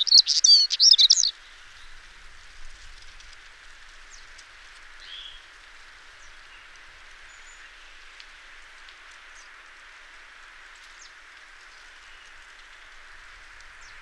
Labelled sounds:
Siberian Stonechat (Saxicola maurus)
- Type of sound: song